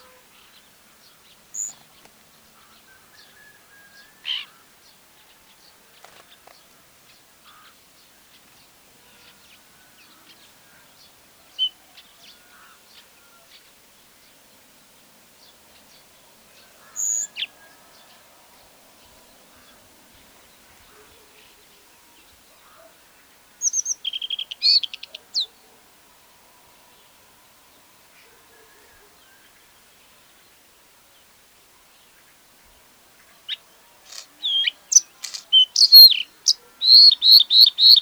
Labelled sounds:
Bluethroat (Luscinia svecica)
- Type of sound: song